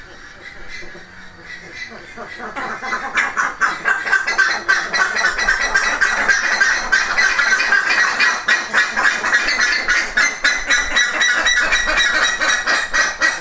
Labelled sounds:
Buff-necked Ibis (Theristicus caudatus)
- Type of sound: dawn song
- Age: adult
- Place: Fazenda San Francisco, Miranda, Mato Grosso do Sul, Brazil
- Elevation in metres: 120
- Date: 2015-06-17 06:02
- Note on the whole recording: No modification. A flock of Buff-necked Ibises calling from the roosting tree next to Fazenda Sao Francisco, at dawn. A Plumbeous Ibis also calls among them at 1 minute 50 seconds